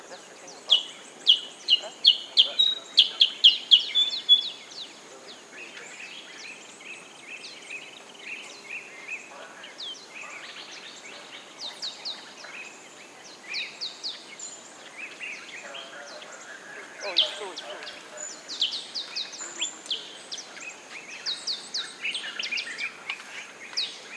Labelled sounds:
Black-headed Bulbul (Brachypodius melanocephalos)
- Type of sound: song
- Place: Central Catchment Nature Reserve, Singapore
- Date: 2021-02-24 09:28
- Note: Likely the same bird as the recording from me at the same site on the same day